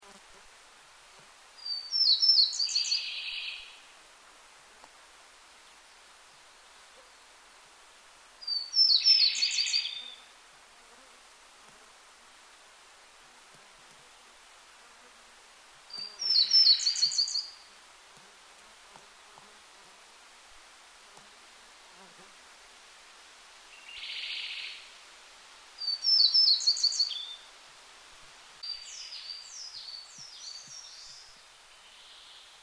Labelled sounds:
Tristram's Bunting (Emberiza tristrami)
- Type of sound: song
- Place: Arkharinskiy rayon, Amurskaya oblast', Russian Federation
- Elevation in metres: 170
- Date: 2015-06-03 11:30